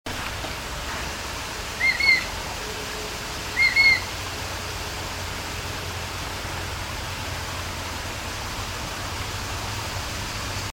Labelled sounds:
Black-and-chestnut Eagle (Spizaetus isidori)
- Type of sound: call
- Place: Gachala, Cundinamarca, Colombia
- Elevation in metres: 1600
- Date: 2013-03-12 06:30